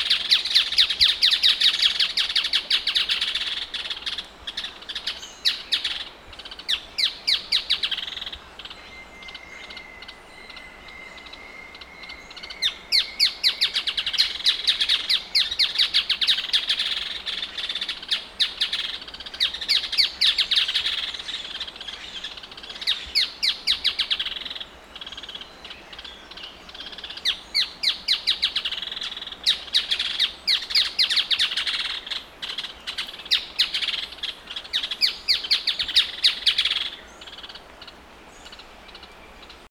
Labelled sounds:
Striated Softtail (Thripophaga macroura)
- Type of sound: song